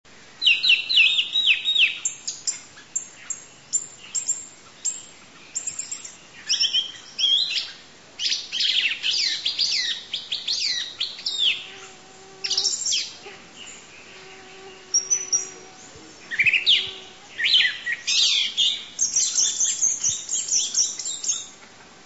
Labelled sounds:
Yellow-legged Thrush (Turdus flavipes)
- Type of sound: song
- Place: Boraceia Biological Station, SP state, Brazil
- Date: 1997-09-06